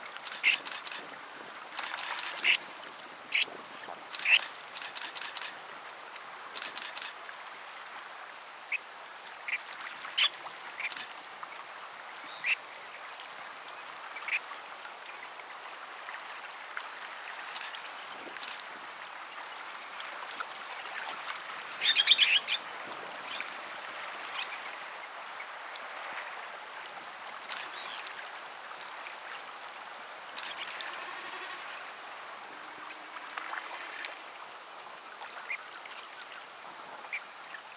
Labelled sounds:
Purple Sandpiper (Calidris maritima)